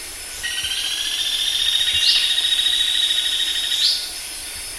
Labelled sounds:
Buff-necked Woodpecker (Meiglyptes tukki)
- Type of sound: song
- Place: Taman Negara, Sungai Relau, Merapoh, Pahang, Malaysia
- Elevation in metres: 180
- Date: 2014-08-03 08:00